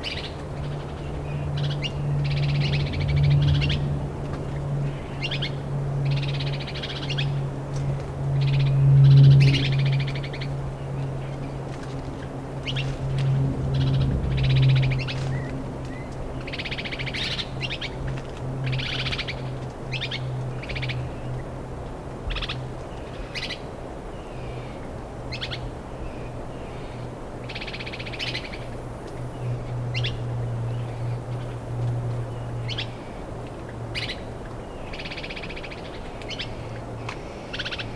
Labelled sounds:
Western Fire-eye (Pyriglena maura)